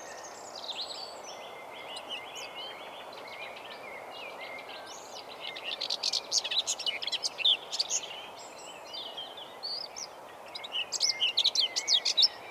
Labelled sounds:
Common Whitethroat (Curruca communis)